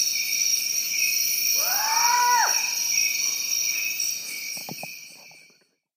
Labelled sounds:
Black-banded Owl (Strix huhula)
- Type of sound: call
- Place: REGUA 'Forest Fragment', RJ, Brazil
- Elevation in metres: 70
- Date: 2015-09-16 21:00